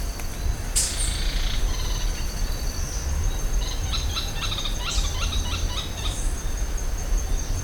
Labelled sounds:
Rufous-capped Spinetail (Synallaxis ruficapilla)
- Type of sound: call, song
- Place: Parque Provincial Araucaria, San Pedro, Misiones, Argentina
- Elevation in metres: 550
- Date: 2019-03-19 19:30